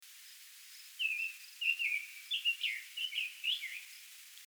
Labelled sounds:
Summer Tanager (Piranga rubra)